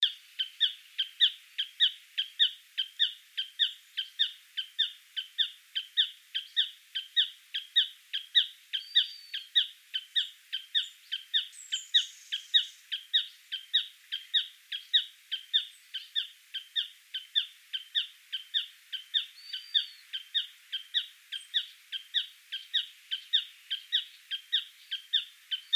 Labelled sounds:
Magellanic Tapaculo (Scytalopus magellanicus)
- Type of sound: song
- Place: Estación Biológica Senda Darwin, Chiloé, Los Lagos, Chile
- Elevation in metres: 30
- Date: 2015-04-22 08:00